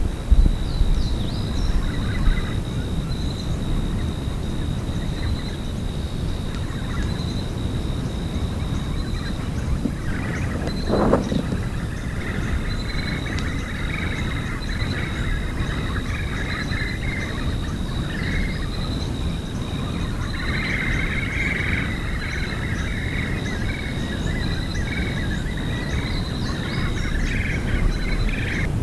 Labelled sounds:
Golden-crowned Warbler (Basileuterus culicivorus)
- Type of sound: call, song
- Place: Carratera San Ramón - San Joaquín, Beni, Bolivia
- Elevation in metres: 130
- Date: 2000-07-01 07:00
- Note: *ID query! Reviewing this recording 16 years after made, I wonder whether it also includes Silver-beaked Tanager Ramphocelus carbo. There are two birds calling each sounding slightly different, and this becomes clear from 0:23. It's probably just two Golden-crowned Warblers and the more 'swiip' sounding bird appears to be the individual that sings towards the end of the recording, but maybe the other bird is a Tanager. Both these species present (seen and heard) at this site - cf. XC358432 & XC358433 which is definitely Silver-beaked Tanager. Recording almost certainly includes same individual as XC358429. Review of recordings 16-17 years after made - uncertain whether the individuals recorded were seen or whether playback was used. Amplified 14 dB in Audacity Gallery Forest/Scrub/Indundated grassland complex (budget gear) Mono 14dB amplif Sennheiser MKE300 to Sony CM-20DV Dictaphone